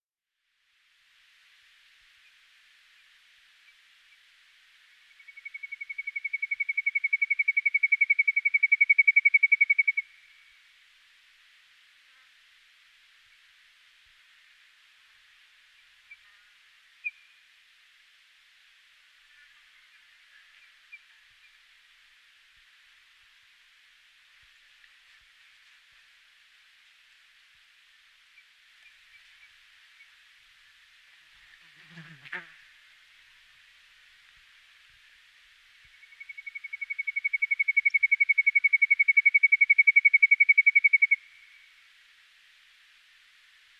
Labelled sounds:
Darwin's Nothura (Nothura darwinii)
- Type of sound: song
- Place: Lampa area, Puno, Peru
- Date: 2009-08-03 10:00
- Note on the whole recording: ID certainty 100%. (Archiv. tape 548 side A track 8 seq. A)